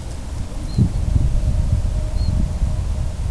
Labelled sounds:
Common Chiffchaff (Phylloscopus collybita)
- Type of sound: call
- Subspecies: tristis
- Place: Viadana, Provincia di Mantova, Lombardia, Italy
- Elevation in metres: 20
- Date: 2020-01-09 15:00